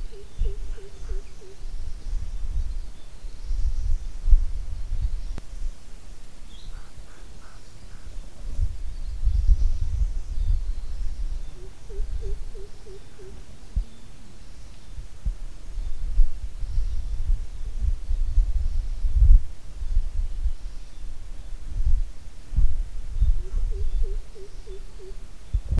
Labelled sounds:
Greater Coucal (Centropus sinensis)
- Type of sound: song